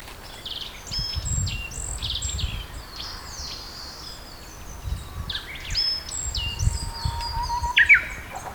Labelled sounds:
Black-faced Bunting (Emberiza spodocephala)
- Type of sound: song
- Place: Kuma no-yu onsen Campground, Rausu, Hokkaido, Japan
- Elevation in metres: 130
- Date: 2012-05-22 07:44
- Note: Originally identified as a Sakhalin leaf warbler but later changed to black-faced bunting. Identified by voice by our guide, Niiya Koji, but not seen. Niiya-san is very experienced at identifying the birds in this area by voice (he's a professional guide who has been leading birding trips to this area for years). At least two Japanese bush warblers are also audible in the recording (one close, one distant), and some of the other sounds may indicate other species that I don't know well enough to identify. Recorded with an Olympus LS-10 equipped with a Sennheiser MKE-400 short shotgun microphone. The file was cropped at both ends and amplified by a factor of two. This was recorded in a campground near a brook. This is a forested habitat on the edge of the mountains. Temperature at the time of the observations was roughly 10 C and there were still patches of snow on the ground